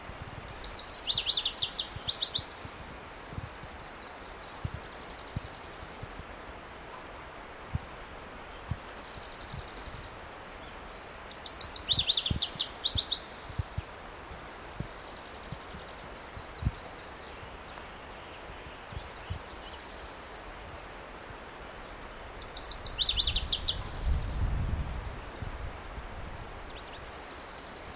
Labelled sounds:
Lazuli Bunting (Passerina amoena)
- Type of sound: song
- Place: Idaho (near Firth), Bingham County, Idaho, United States
- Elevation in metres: 1600
- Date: 2017-06-17 08:24